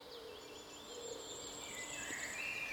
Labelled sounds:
Common Firecrest (Regulus ignicapilla)
- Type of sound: song
- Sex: male
- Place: Kumla, Kumla Municipality, Örebro län, Sweden
- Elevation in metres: 60
- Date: 2018-05-12 16:00
- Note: Mixed forest with different ages. The common firecrest was mainly seen in birches, about 4m up in the trees. The recording is from a video (.mov) that I converted to .mp3 and the last 1-2 seconds were cropped out because of talking, other than that nothing has been modified. It was recorded about 20m away from the individual and later on we managed to see it and photograph it